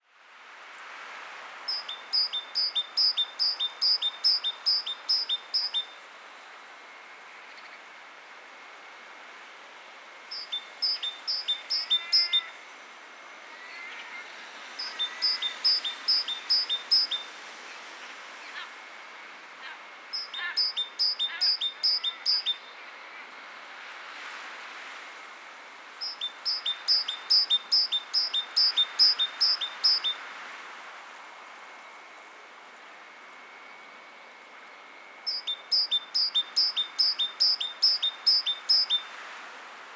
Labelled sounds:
Great Tit (Parus major)
- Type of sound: song
- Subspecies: major
- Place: Marseille, Bouches-du-Rhone, Provence-Alpes-Côte d'Azur, France
- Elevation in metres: 130
- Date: 2015-03-29 09:30
- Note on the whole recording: Sennheiser ME66 +FEL 3.5 MX + Sony M10; high-pass filter (2200Hz, 6dB)